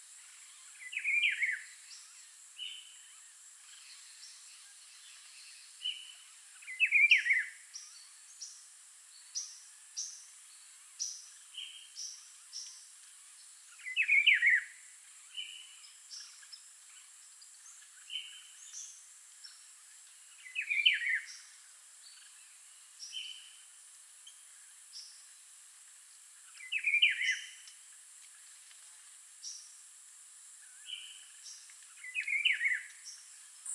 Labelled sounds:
Rufous-browed Peppershrike (Cyclarhis gujanensis)
- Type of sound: song